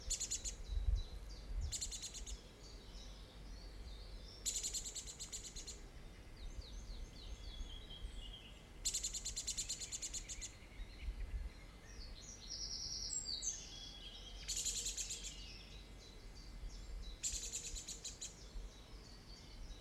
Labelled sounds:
Song Thrush (Turdus philomelos)
- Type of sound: alarm call
- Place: Ireland (near Ballinaclashett), Cork, County Cork, Ireland
- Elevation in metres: 20
- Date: 2021-05-07 07:30
- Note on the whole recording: iPhone. alarm calling at observer